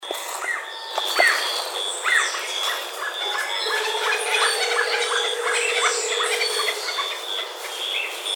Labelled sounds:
Puerto Rican Woodpecker (Melanerpes portoricensis)
- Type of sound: call
- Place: Hacienda Juanita's, W of Maricao, Puerto Rico
- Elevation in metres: 500
- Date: 2009-04-02 6:30
- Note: Calls in response to playback from a pair in wooded edge of property